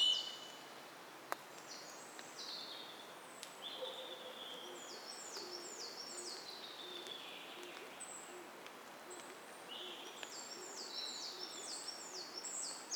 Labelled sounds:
Red-breasted Flycatcher (Ficedula parva)
- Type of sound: song